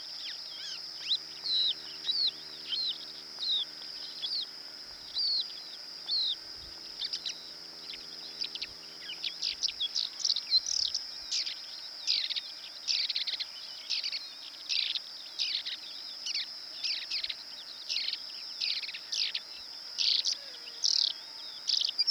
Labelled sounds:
Mediterranean Short-toed Lark (Alaudala rufescens)
- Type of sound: song
- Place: Campo de Belchite (near Codo), Zaragoza, Aragon, Spain
- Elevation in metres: 260
- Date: 2022-05-18 05:30